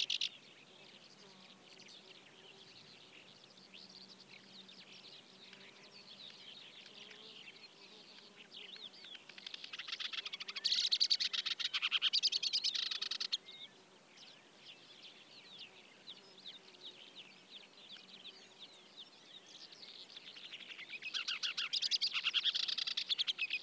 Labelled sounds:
Sykes's Warbler (Iduna rama)
- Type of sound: song